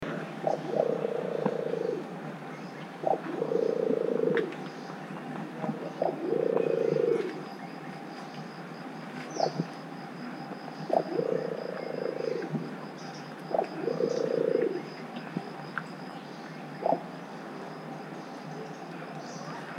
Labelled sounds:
Green Imperial Pigeon (Ducula aenea)
- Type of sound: call
- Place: Cotigao Wildlife Sanctuary, South Goa, Goa, India
- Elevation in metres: 550
- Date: 2018-01-12 08:10